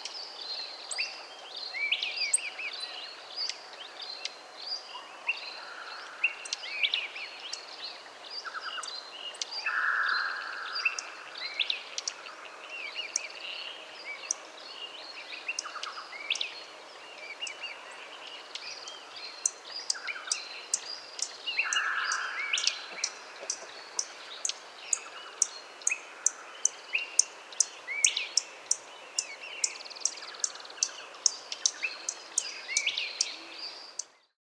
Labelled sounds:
Fire-eyed Diucon (Pyrope pyrope)
- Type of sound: song